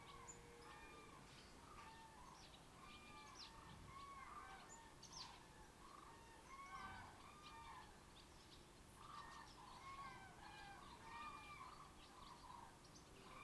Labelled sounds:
Common Crane (Grus grus)
- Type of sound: flight call
- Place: Gmina Krzemieniewo (near Bojanice), leszczyński, wielkopolskie, Poland
- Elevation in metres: 100
- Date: 2022-08-11 05:55
- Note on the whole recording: A small village